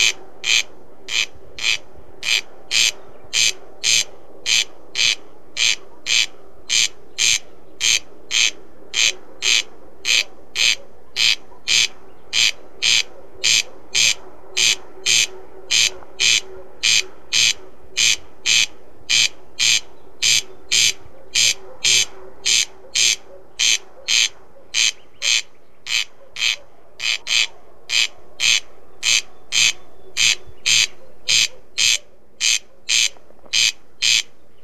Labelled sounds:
Corn Crake (Crex crex)